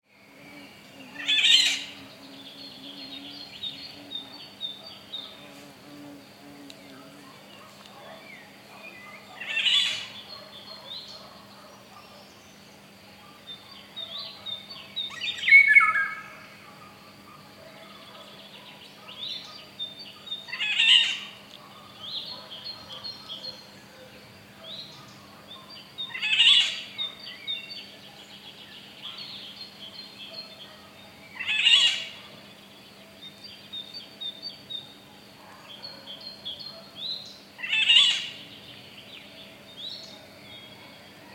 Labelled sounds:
Eurasian Golden Oriole (Oriolus oriolus)
- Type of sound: call, song
- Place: Sierra de San Pedro (near Valencia de Alcántara), Cáceres, Extremadura, Spain
- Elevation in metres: 500
- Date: 2019-05-10 20:00